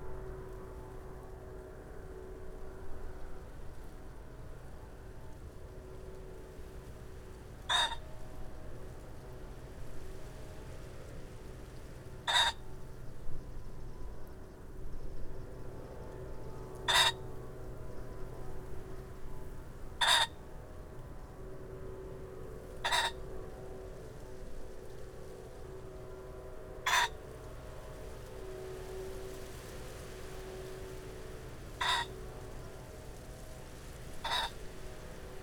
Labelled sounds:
Common Pheasant (Phasianus colchicus)
- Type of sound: call